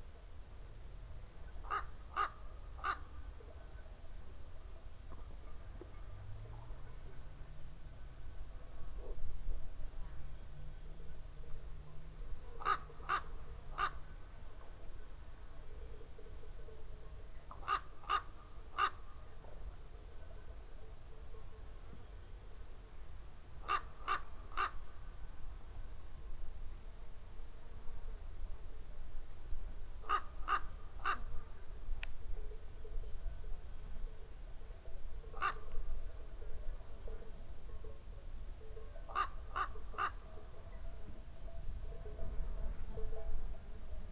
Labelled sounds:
Northern Raven (Corvus corax)
- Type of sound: call